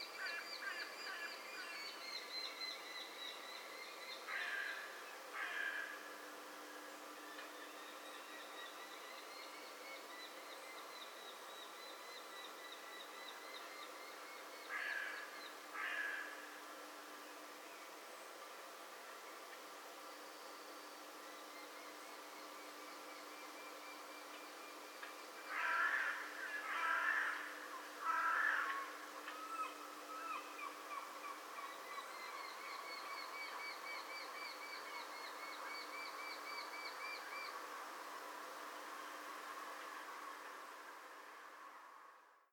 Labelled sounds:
Eurasian Hobby (Falco subbuteo)